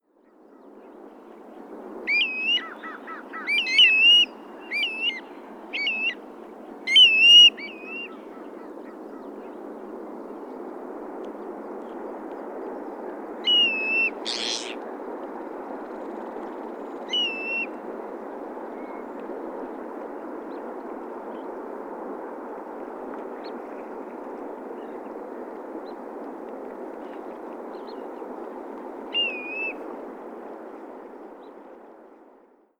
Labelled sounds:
Grey Plover (Pluvialis squatarola)
- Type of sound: alarm call, call, flight call
- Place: Baywood-Los Osos, San Luis Obispo County, California, United States
- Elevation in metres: 10
- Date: 2014-10-12 8:38